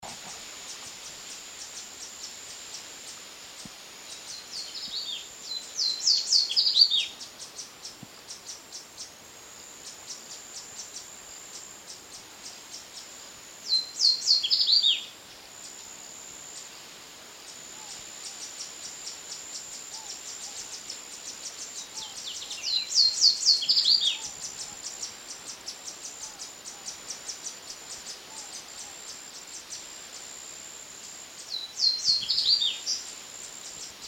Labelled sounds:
Mangrove Warbler (Setophaga petechia)
- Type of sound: song
- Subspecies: erithachorides
- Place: Punta de Arena., Nicaragua
- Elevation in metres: 0
- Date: 2015-09-06 10:00